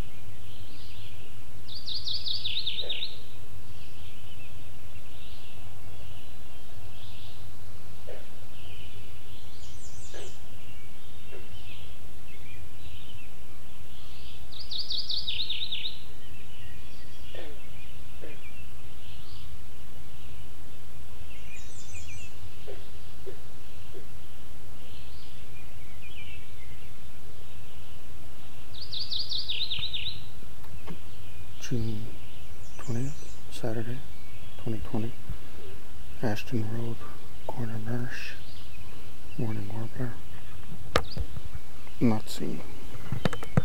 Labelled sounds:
Mourning Warbler (Geothlypis philadelphia)
- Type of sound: song